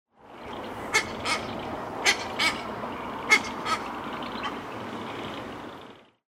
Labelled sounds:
Western Cattle Egret (Bubulcus ibis)
- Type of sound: call
- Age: juvenile
- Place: Wakodahatchee Wetlands, Palm Beach County, Florida, United States
- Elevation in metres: 10
- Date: 2014-07-11 15:00
- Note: heard when adult flew in to nest, presumed full-sized juvenile in nest made call